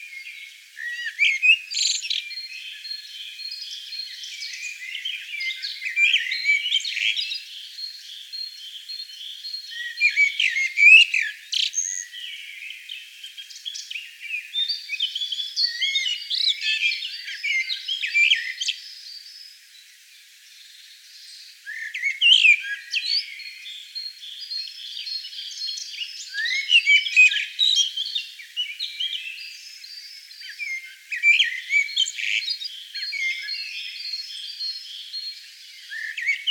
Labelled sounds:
Common Blackbird (Turdus merula)
- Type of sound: song
- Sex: male
- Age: adult
- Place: Aix-en-Provence, Bouches-du-Rhône, Provence-Alpes-Côte d'Azur, France
- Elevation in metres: 150
- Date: 2020-05-23 08:00
- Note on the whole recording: Bass cut 1500 Hz